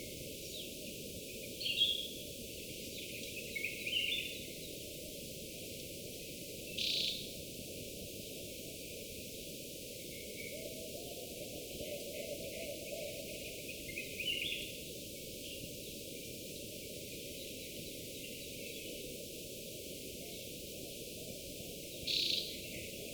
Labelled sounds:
Cinnamon Bracken Warbler (Bradypterus cinnamomeus)
- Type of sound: call